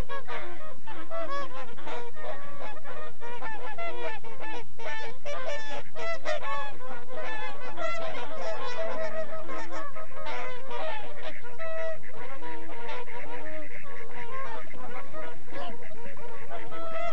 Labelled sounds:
Whooper Swan (Cygnus cygnus)
- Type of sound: nocturnal flight call